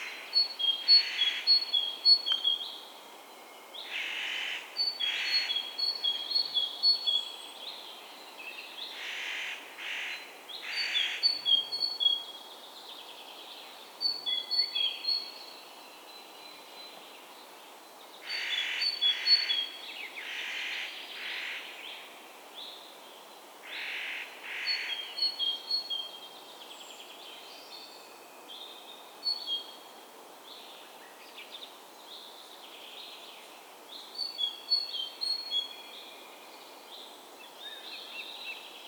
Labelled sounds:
Spotted Nutcracker (Nucifraga caryocatactes)
- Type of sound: alarm call